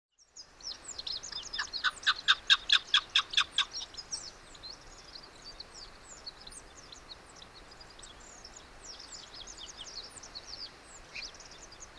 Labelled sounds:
Chukar Partridge (Alectoris chukar)
- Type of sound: call
- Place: Purtikchey J&K Tourism guest house, Jammu and Kashmir, India
- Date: 2019-07-03 5:03